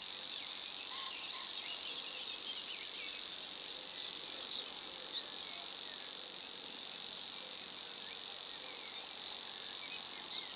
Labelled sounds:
Savi's Warbler (Locustella luscinioides)